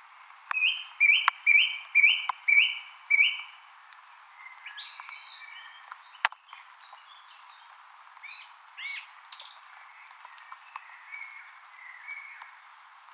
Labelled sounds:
Song Thrush (Turdus philomelos)
- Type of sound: song